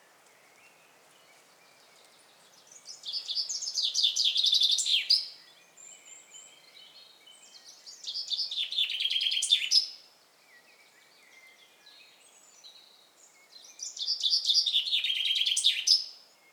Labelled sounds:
Common Chaffinch (Fringilla coelebs)